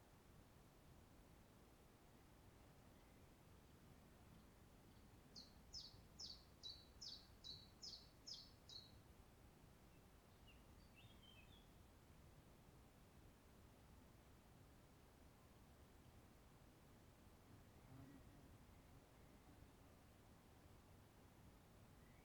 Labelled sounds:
Common Chiffchaff (Phylloscopus collybita)